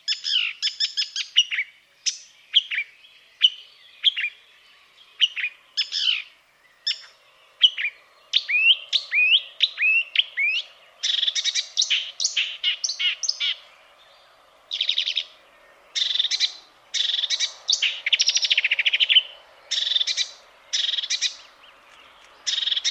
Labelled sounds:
Marsh Warbler (Acrocephalus palustris)
- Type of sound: song